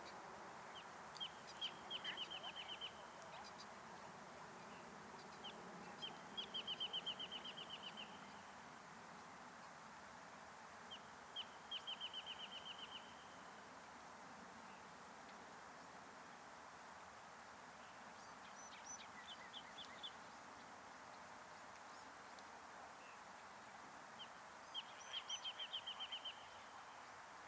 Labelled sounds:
Wrentit (Chamaea fasciata)
- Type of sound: song
- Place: Torrey Pines State Reserve (near San Diego), San Diego County, California, United States
- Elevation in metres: 70
- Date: 2022-07-16 08:17